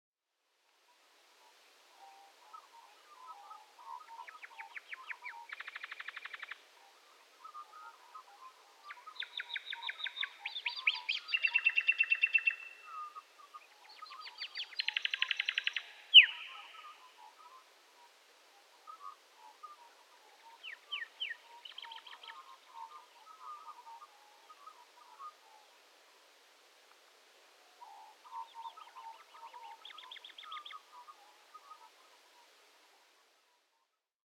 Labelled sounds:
White-fronted Honeyeater (Purnella albifrons)
- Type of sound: song
- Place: White Cliffs, Central Darling Shire Council, New South Wales, Australia
- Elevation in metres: 160
- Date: 2020-08-25 05:30